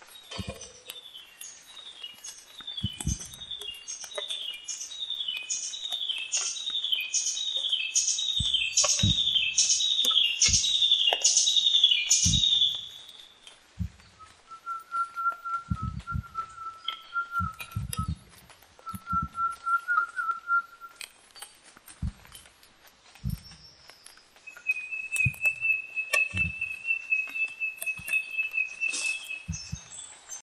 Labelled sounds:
Spotted Jewel-babbler (Ptilorrhoa leucosticta)
- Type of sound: song